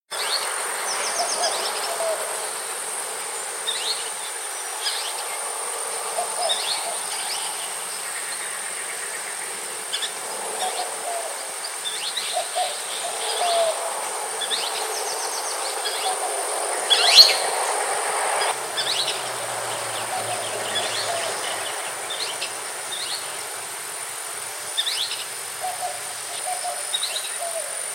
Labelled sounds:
Thick-billed Kingbird (Tyrannus crassirostris)
- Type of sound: call
- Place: Rio Magdalena norte de Agua Caliente/Imuris, Sonora, Mexico
- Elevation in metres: 1000
- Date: 2015-08-13 08:30
- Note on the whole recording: Amplification and high-pass filter used in Audacity, a few segments of people's voices, loud traffic noise, and leaves rustling removed. Family group with recent fledglings present. Possible Botteri's Sparrow in background at 0:03-0:05